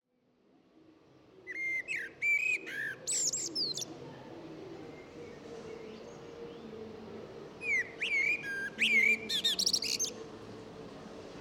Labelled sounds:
Common Blackbird (Turdus merula)
- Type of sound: song
- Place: Arrondissement de Saint-Girons (near Seix), Ariège, Occitanie, Fouguere, France
- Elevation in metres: 550
- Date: 2023-05-07 16:52